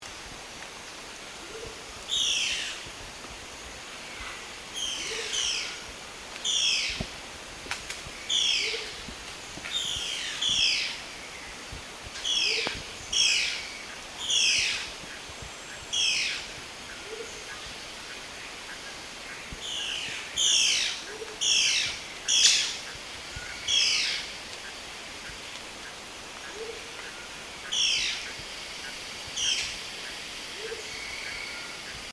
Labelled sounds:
Black-spotted Bare-eye (Phlegopsis nigromaculata)
- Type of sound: call
- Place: Cristalino Jungle Lodge, Alta Floresta, Mato Grosso, Brazil
- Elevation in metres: 260
- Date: 2018-08-10 07:00
- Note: Natural vocalization, about 80ft away in terra firme forest. Multiple individuals